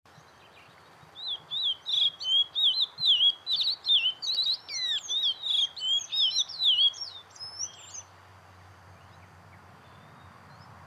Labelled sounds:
Chestnut-bellied Seed Finch (Sporophila angolensis)
- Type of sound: song
- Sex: male
- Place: Ana Dias, Peruíbe, São Paulo, Brazil
- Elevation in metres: 10
- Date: 2016-12-07 09:00